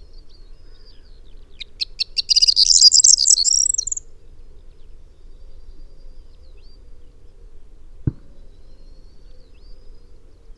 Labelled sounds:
Corn Bunting (Emberiza calandra)
- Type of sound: song